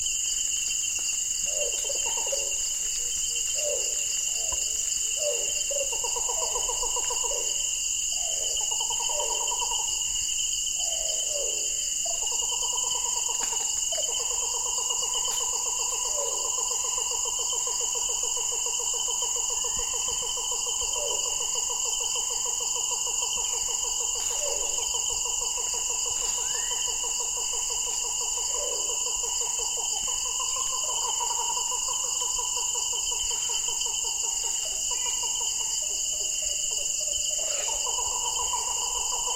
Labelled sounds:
Great Blue Turaco (Corythaeola cristata)
- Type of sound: call
- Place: Parc National de la Forêt de Taï, Ivory Coast
- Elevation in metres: 130
- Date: 2015-03-03 16:30
- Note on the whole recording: A chorus of about ten birds